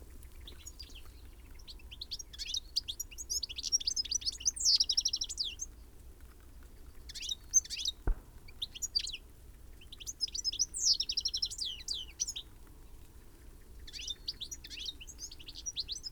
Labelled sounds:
European Goldfinch (Carduelis carduelis)
- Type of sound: song
- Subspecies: carduelis
- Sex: male
- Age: adult
- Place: Ryedale District (near West Lutton), North Yorkshire, England, United Kingdom
- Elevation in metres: 90
- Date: 2021-03-05 08:01
- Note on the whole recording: Goldfinch song ... dpa 4060s in parabolic to MixPre3 ... not edited ... background noise ... snow shower